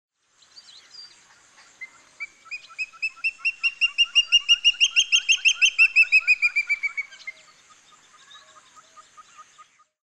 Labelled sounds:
Senegal Thick-knee (Burhinus senegalensis)
- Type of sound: call
- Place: Janjanbureh, Janjanbureh, Central River, Gambia
- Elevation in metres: 10
- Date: 2018-06-22 18:00